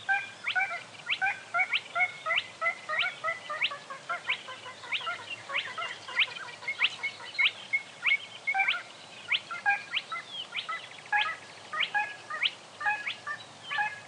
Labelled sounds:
Little Crake (Zapornia parva)
- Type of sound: song